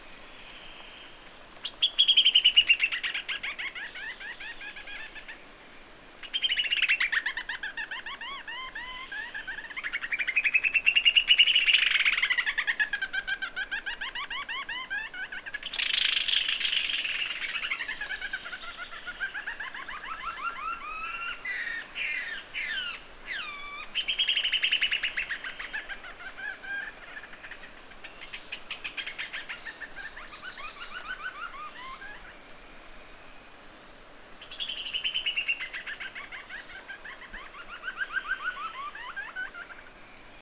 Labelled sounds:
Amazonian Barred Woodcreeper (Dendrocolaptes certhia)
- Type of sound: call